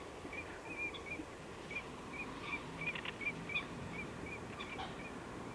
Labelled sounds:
Eurasian Teal (Anas crecca)
- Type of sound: flight call
- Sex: female, male
- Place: Dragey-Ronthon, Manche, Normandie, France
- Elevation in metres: 10
- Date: 2022-01-28 16:00